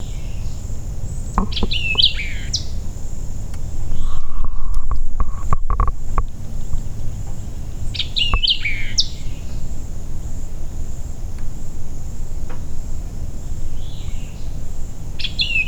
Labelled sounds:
White-eyed Vireo (Vireo griseus)
- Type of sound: song
- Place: Edgewater, Volusia County, Florida, United States
- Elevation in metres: 10
- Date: 2023-02-11 11:00
- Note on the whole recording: Unmodified recording of unseen bird heard singing from dense shrubs. Overcast, 73 degrees, thunderstorm predicted. Pines, palms, palmettos line the road, and a creek runs alongside it. Other animals seen along it today: turkeys, deer, baby snapping turtle, Great Blue Heron and Great Egret